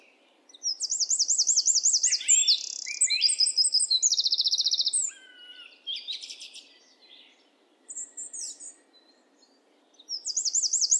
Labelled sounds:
Eurasian Wren (Troglodytes troglodytes)
- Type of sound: song
- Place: Oder-Spree (near Storkow (Mark)), Brandenburg, Germany
- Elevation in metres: 40
- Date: 2020-03-16 07:03